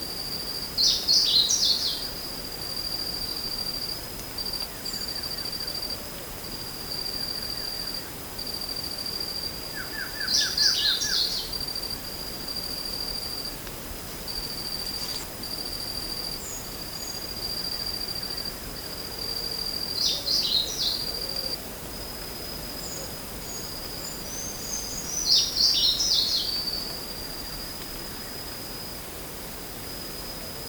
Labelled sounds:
Blackish-blue Seedeater (Amaurospiza moesta)
- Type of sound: song
- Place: Campo Mourão, Paraná, Brazil
- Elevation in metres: 650
- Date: 2016-01-16 07:00